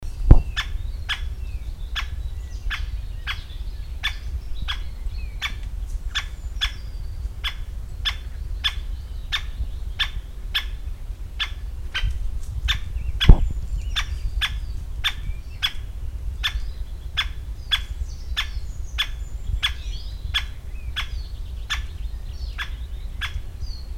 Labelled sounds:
White-backed Woodpecker (Dendrocopos leucotos)
- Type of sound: call
- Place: Leivestad soer, Lindaas, Hordaland, Norway
- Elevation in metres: 40
- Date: 2014-05-20 10:30